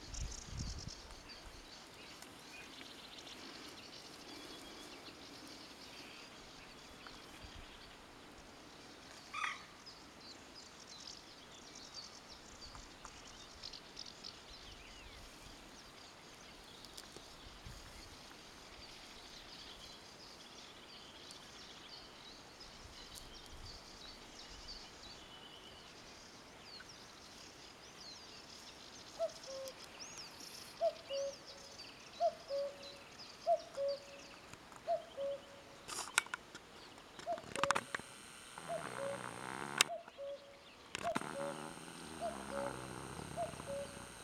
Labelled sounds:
Common Cuckoo (Cuculus canorus)
- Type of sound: song